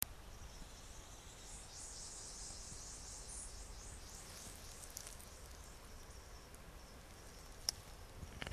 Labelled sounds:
Santa Marta Brushfinch (Atlapetes melanocephalus)
- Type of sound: call
- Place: RNA El Dorado, Sierra de Santa Marta, Magdalena, Colombia
- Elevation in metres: 1800